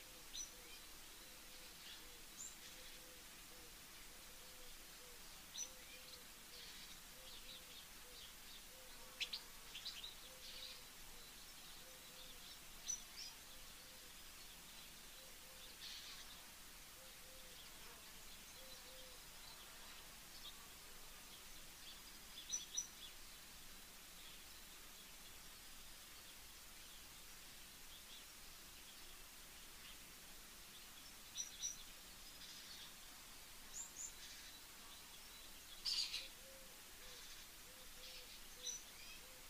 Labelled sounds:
Lesser Kestrel (Falco naumanni)